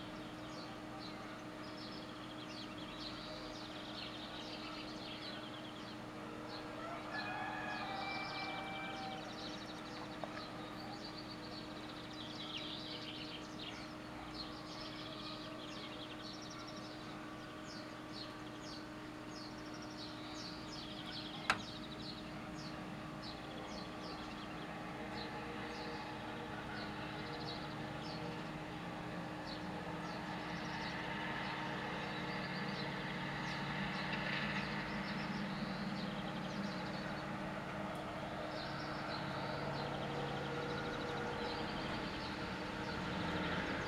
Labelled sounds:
Black Redstart (Phoenicurus ochruros)
- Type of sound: song